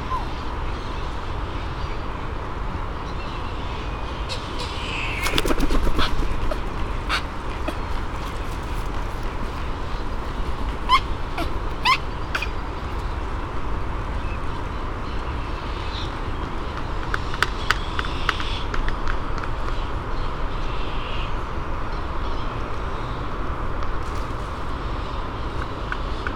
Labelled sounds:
Bonin Petrel (Pterodroma hypoleuca)